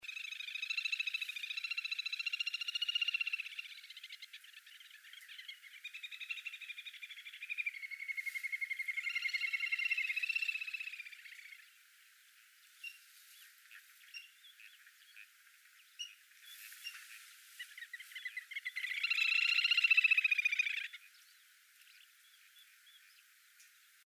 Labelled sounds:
Little Grebe (Tachybaptus ruficollis)
- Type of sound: song
- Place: Druridge Pools, Northumberland, United Kingdom
- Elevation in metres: 2
- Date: 2012-04-18 15:00